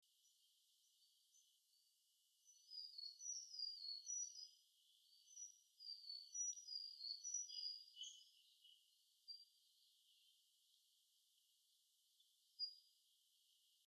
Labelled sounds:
Sakhalin Leaf Warbler (Phylloscopus borealoides)
- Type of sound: song
- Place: Yexie, Songjiang, Shanghai, China
- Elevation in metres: 0
- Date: 2019-05-03 07:32